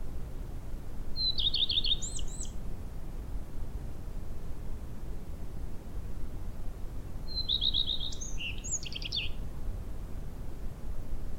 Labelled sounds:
Common Redstart (Phoenicurus phoenicurus)
- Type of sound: song